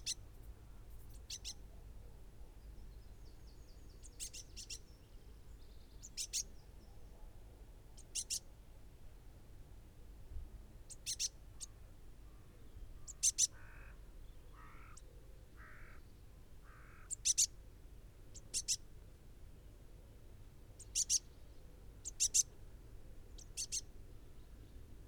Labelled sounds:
Eurasian Blue Tit (Cyanistes caeruleus)
- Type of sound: call